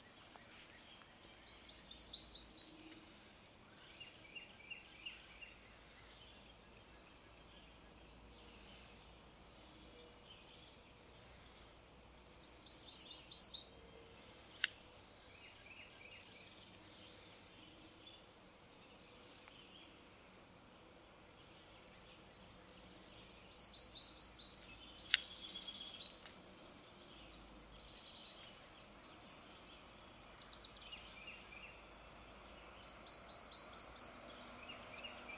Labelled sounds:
Prothonotary Warbler (Protonotaria citrea)
- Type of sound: song
- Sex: male
- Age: adult
- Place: Miami Township (near North Bend), Hamilton County, Ohio, United States
- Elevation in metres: 160
- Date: 2021-04-30 10:10
- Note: Singing male in area of trees in standing water. Sang longer than recording, but recording trimmed where large truck passed by the road. Single insect-like buzz call at about 11 seconds is Indigo Bunting